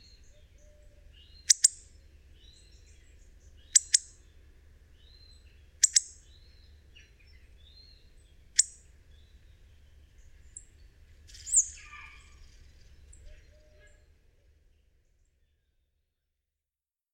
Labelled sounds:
Hawfinch (Coccothraustes coccothraustes)
- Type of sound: call